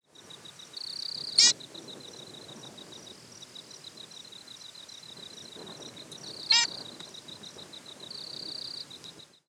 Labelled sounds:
Orange Chat (Epthianura aurifrons)
- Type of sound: call
- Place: Tibooburra, Unincorporated Far West, New South Wales, Australia
- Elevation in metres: 120
- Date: 2020-08-28 18:00